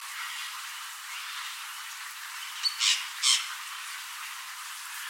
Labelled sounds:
White-fronted Amazon (Amazona albifrons)
- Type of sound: call
- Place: Guanacaste, Costa Rica
- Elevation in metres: 10
- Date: 2015-03-25 06:30
- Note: In my notes I have this as White-crowned Parrot that I saw in the top of mature tree. This is the two sqwaks at around 2 1/2 secs ...but there are other parrots/parakeets around so best to confirm